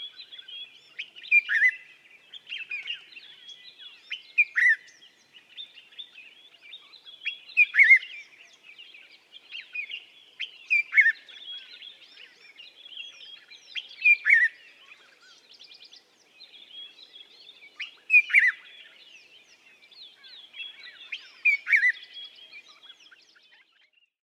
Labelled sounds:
Dark-capped Bulbul (Pycnonotus tricolor)
- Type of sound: song